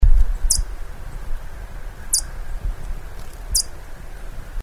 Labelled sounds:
Coppery-bellied Puffleg (Eriocnemis cupreoventris)
- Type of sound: flight call
- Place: Materredondo reserva, municipio de Choachi, Colombia
- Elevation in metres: 2800
- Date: 2008-10-30 09:10